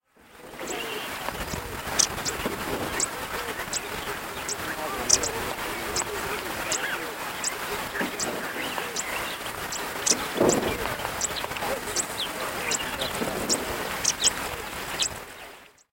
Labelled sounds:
African Pipit (Anthus cinnamomeus)
- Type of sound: call
- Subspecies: grotei
- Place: Ngamiland South District, North West, Botswana
- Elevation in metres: 950
- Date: 2014-02-11 14:30